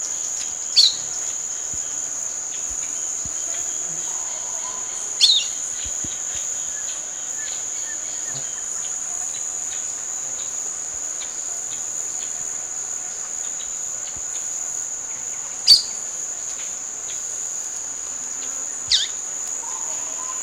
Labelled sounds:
Grey Seedeater (Sporophila intermedia)
- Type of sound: call
- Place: Caño Colorado, Monagas, Venezuela
- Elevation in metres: 0
- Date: 1994-03-05
- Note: ID certainty 100%. (Archiv. tape 8 side A track 15 seq. A)